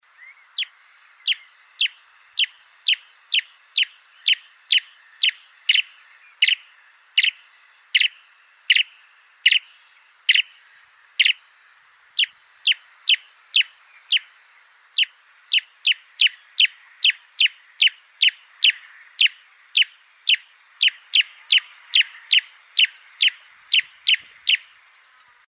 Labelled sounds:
Sincora Antwren (Formicivora grantsaui)
- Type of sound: song
- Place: Ibicoara, Chapada Diamantina, Bahia, Brazil
- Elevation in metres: 550
- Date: 2011-08-12